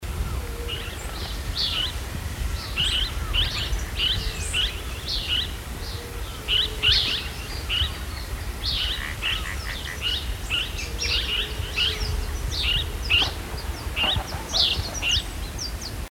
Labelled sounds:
Barred Parakeet (Bolborhynchus lineola)
- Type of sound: flight call
- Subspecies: tigrinus
- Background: Elaenia frantzii (call)
- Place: Magdalena: San Lorenzo ridge, Sierra Nevada de Santa Marta, Colombia
- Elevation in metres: 2220
- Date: 2007-02-07 06:15
- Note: Humid forest. Krabbe (2008) cut 1. Tape reference: A 284-290